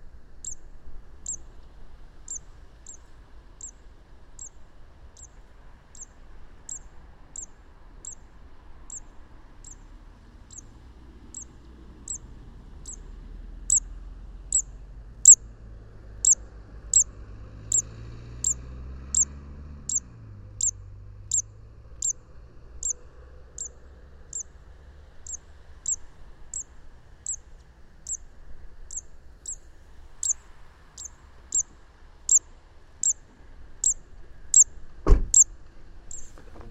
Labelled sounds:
Zitting Cisticola (Cisticola juncidis)
- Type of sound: song